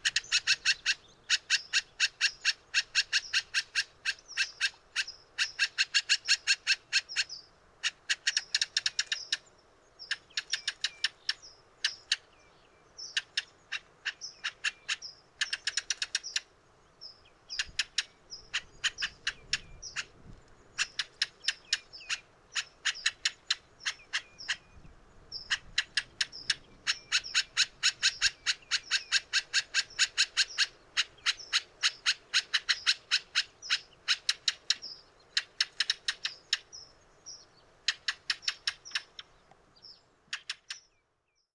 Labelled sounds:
Ring Ouzel (Turdus torquatus)